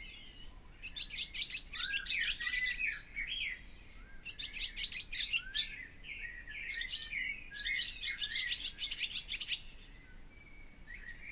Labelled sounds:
Barn Swallow (Hirundo rustica)
- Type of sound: song